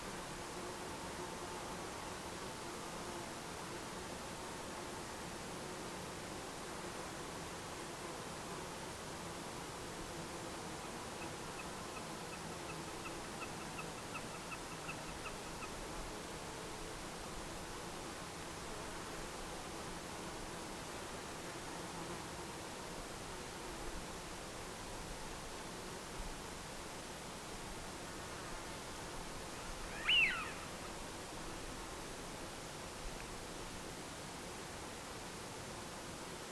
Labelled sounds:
Eurasian Wigeon (Mareca penelope)
- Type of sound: song